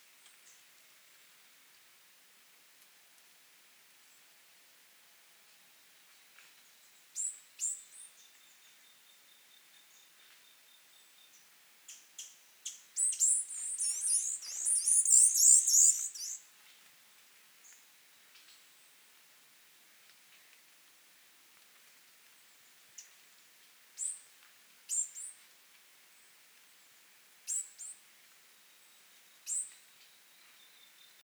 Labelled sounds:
Black-fronted Brushfinch (Atlapetes nigrifrons)